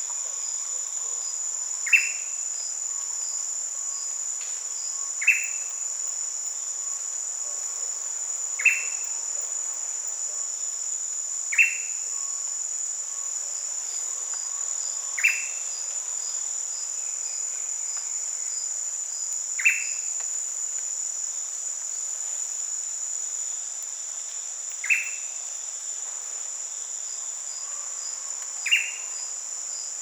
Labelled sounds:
Black-faced Antthrush (Formicarius analis)
- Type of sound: song
- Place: Summit Pounds, Panama Province, Panama
- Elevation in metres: 80
- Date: 2022-11-24 18:00